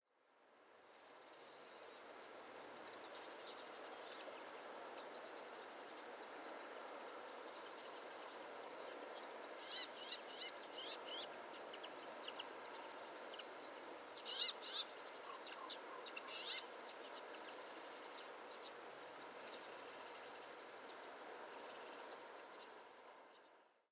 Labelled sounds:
Brambling (Fringilla montifringilla)
- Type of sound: flight call
- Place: Landsort, Nynäshamn Municipality, Stockholms län, Sweden
- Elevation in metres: 10
- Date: 2022-10-27 06:30